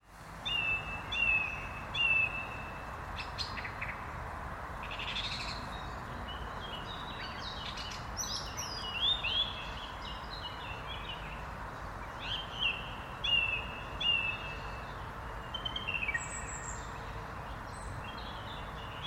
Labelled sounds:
Song Thrush (Turdus philomelos)
- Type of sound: song
- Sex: male
- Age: adult
- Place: Dommeilplantsoen, near Genneper Parken, Eindhoven, Noord-Brabant, Netherlands
- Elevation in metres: 20
- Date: 2020-07-02 10:33